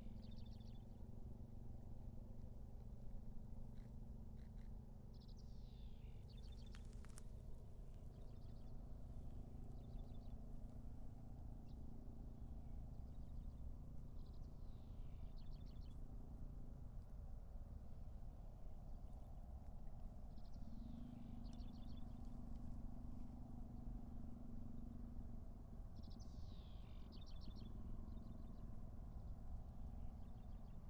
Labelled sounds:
Puna Pipit (Anthus brevirostris)
- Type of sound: song